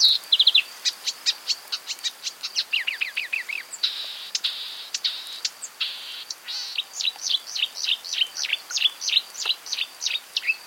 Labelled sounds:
Marsh Warbler (Acrocephalus palustris)
- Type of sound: song